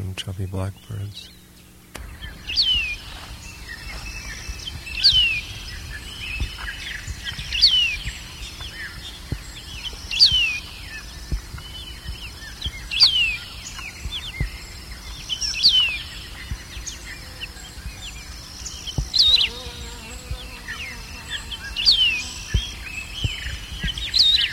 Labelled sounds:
Wedge-tailed Grass Finch (Emberizoides herbicola)
- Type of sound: song